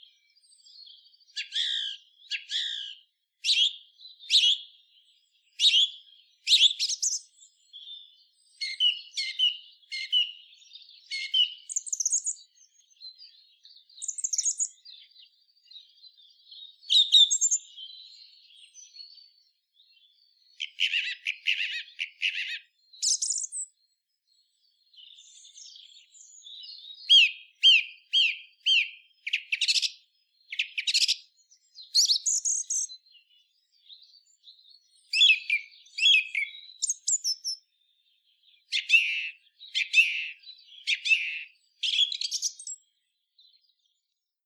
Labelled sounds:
Song Thrush (Turdus philomelos)
- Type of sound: song